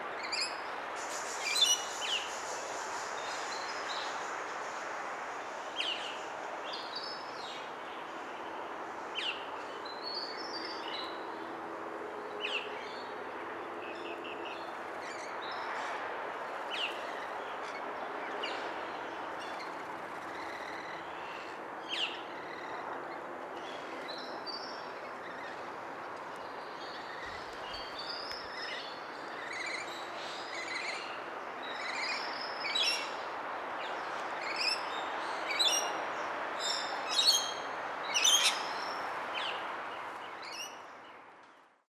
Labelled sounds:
Rainbow Lorikeet (Trichoglossus moluccanus)
- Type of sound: call